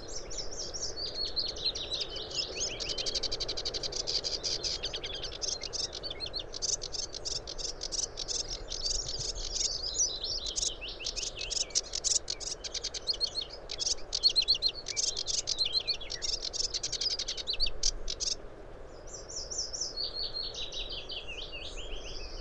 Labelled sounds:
Sedge Warbler (Acrocephalus schoenobaenus)
- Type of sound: song